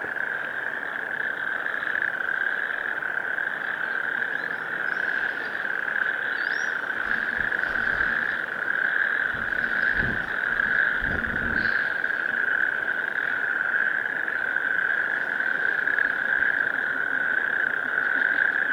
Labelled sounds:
Natterjack Toad (Epidalea calamita)